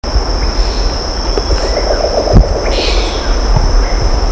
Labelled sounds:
Band-bellied Owl (Pulsatrix melanota)
- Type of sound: song
- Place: los Chilchos, Leimebamba, Amazonas, Peru
- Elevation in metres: 1750